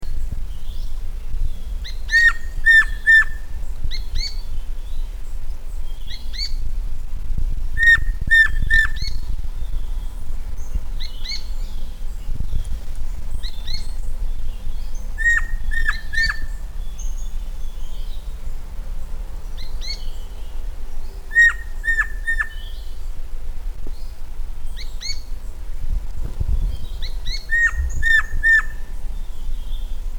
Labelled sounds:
Red-and-white Antpitta (Grallaria erythroleuca)
- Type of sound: song
- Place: Manu Road, Peru
- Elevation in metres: 3100
- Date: 2004-12-31 10:30